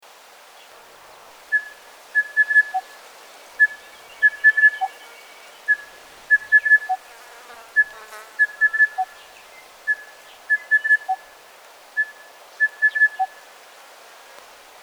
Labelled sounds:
Crested Bellbird (Oreoica gutturalis)
- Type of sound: song
- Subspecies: gutturalis
- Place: Whimpey's Malleefowl Sanctuary, Australia
- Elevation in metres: 180
- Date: 2015-10-21 09:13